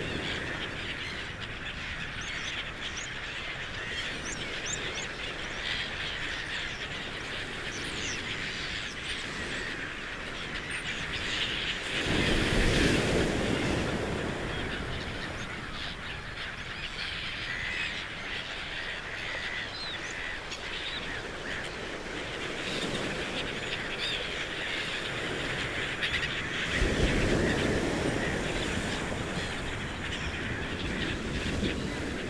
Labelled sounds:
Black-headed Gull (Chroicocephalus ridibundus)